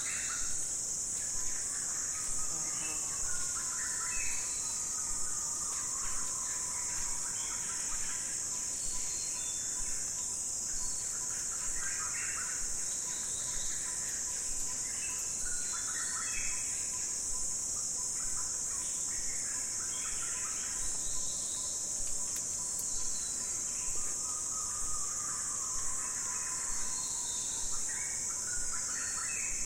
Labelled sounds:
Brown-throated Wattle-eye (Platysteira cyanea)
- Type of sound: song
- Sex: male
- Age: adult
- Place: Mbam et Djerem National Park, main forest transect, ecotone savanna-forest, Cameroon
- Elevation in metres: 800
- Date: 2019-03-06 09:00
- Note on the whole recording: Male heard on forest interior near a saline, I think that was singing from understory. Recording distance was 20 meters